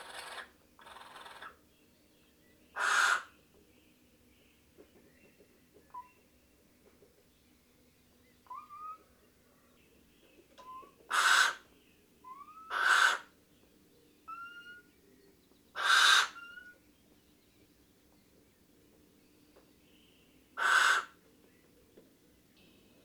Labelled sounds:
Western Barn Owl (Tyto alba)